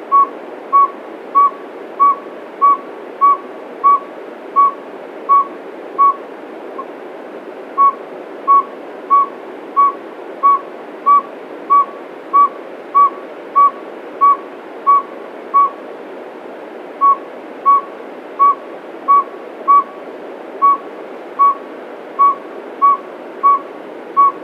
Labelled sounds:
Northern Saw-whet Owl (Aegolius acadicus)
- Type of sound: song